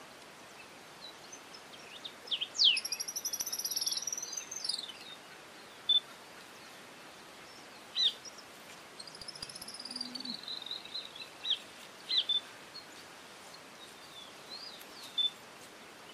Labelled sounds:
Stripe-crowned Spinetail (Cranioleuca pyrrhophia)
- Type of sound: song